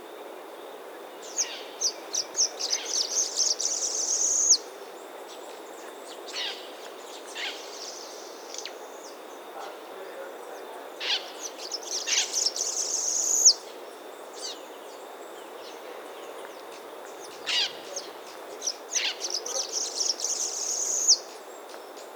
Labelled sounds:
Blue-and-white Swallow (Pygochelidon cyanoleuca)
- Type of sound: song
- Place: Santuario de Flora y Fauna Otún-Quimbaya, Pereira, Risaralda, Colombia
- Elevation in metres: 1700
- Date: 2018-12-13 07:00